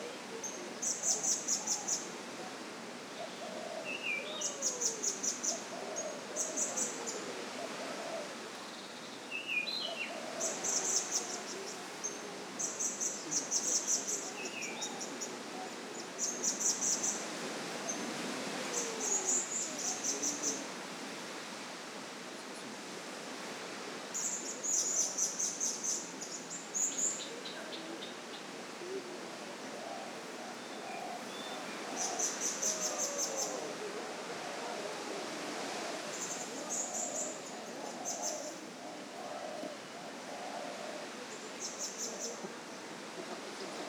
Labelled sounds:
Vernal Hanging Parrot (Loriculus vernalis)
- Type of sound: call
- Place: Khao Lak, Phang-nga, Thailand
- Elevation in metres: 20
- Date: 2024-02-03 10:00